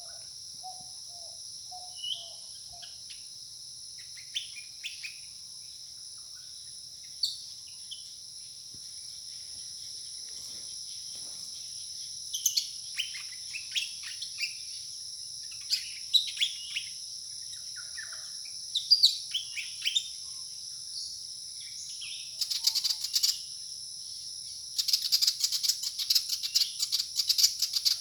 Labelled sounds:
Willie Wagtail (Rhipidura leucophrys)
- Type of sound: song